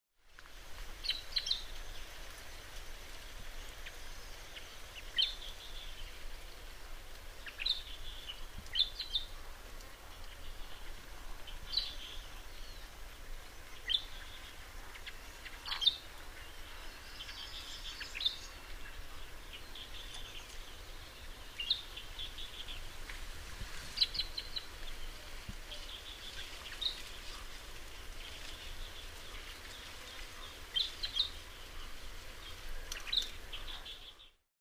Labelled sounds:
Madagascar Starling (Hartlaubius auratus)
- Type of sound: call
- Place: Andasibe-Mantadia National Park, Toamasina, Madagascar
- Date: 2012-10-26 15:00